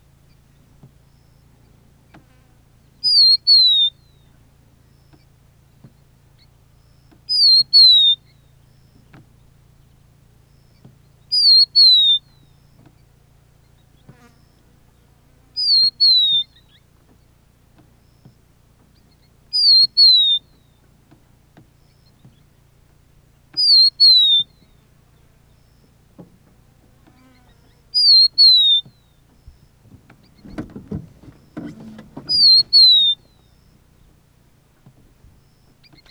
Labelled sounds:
Rufous-naped Lark (Mirafra africana)
- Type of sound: call